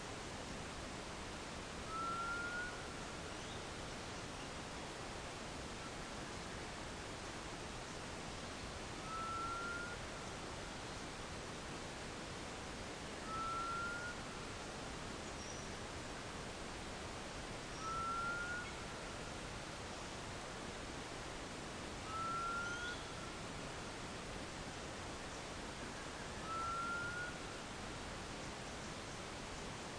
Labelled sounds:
Hill Partridge (Arborophila torqueola)
- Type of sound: call
- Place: Wangdue Phodrang, Bhutan
- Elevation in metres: 1300
- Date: 2017-02-26 11:00
- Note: This recording came from a Static-Sensor placed at a site near Ada Lake, Lomtshokha, Tsirang, Bhutan (precise co-ords currently unavailable) Not Filtered Time of day may be GMT